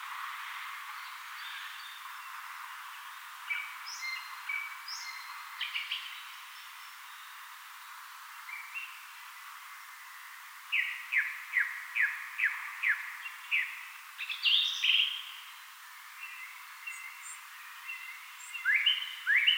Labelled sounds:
Song Thrush (Turdus philomelos)